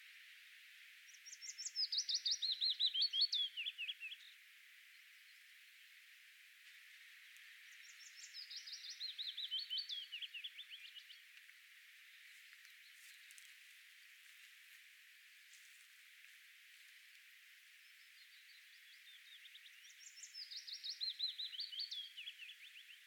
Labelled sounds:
Willow Warbler (Phylloscopus trochilus)
- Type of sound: song
- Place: Gmina Ustka (near Ustka), słupski, pomorskie, Poland
- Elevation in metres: 0
- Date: 2019-06-06 10:00